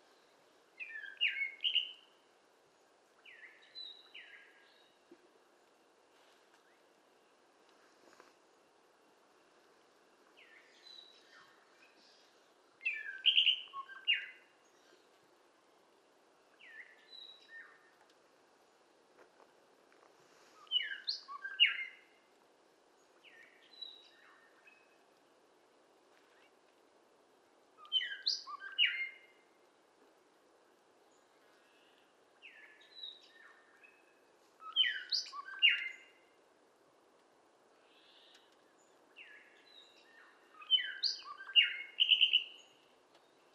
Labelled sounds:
Blue Mockingbird (Melanotis caerulescens)